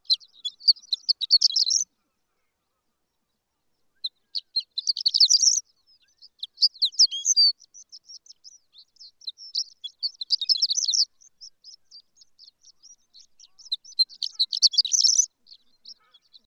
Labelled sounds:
Horned Lark (Eremophila alpestris)
- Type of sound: song